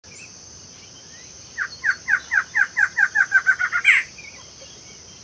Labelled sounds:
Barred Antshrike (Thamnophilus doliatus)
- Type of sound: song
- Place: Piscicultura - Goiânia, Goiânia, Goiás, Brazil
- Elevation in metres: 700
- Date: 2017-09-29 08:50